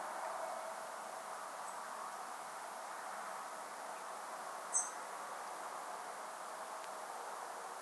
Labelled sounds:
Song Thrush (Turdus philomelos)
- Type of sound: aberrant, nocturnal flight call
- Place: Ida Gerhard, Netherlands
- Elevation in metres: 10
- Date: 2022-09-28 06:01
- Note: call with two harmonics